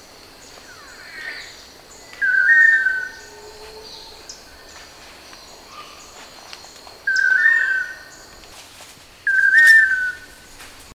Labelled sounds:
Long-tailed Manakin (Chiroxiphia linearis)